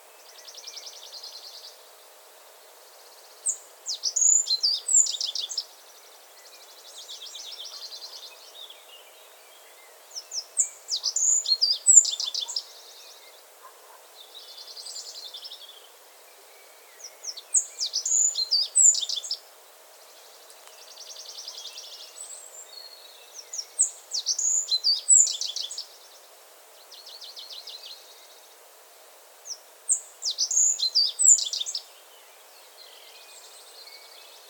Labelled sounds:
Rock Bunting (Emberiza cia)
- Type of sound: song